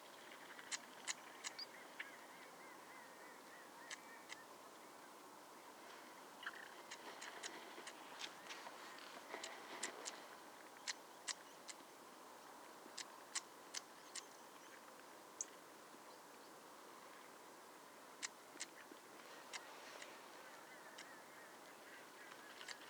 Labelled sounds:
European Robin (Erithacus rubecula)
- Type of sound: aberrant, call, flight call
- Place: Fort-Mahon-Plage, Somme, Hauts-de-France, France
- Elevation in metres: 0
- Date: 2018-12-28 09:00